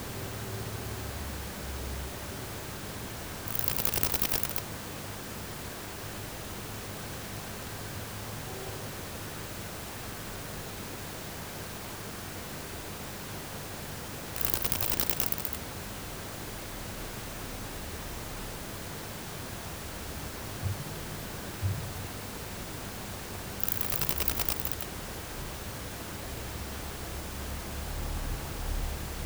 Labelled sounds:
Long-winged Conehead (Conocephalus fuscus)
- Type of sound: calling song
- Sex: male
- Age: adult
- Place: Istrien, Umg. PiranNordwest-Istrien, Croatia
- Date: 1980-08-20
- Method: studio recording
- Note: Filename: codi8003_125.wav; light: position-detection lamp; tape no.: R80-5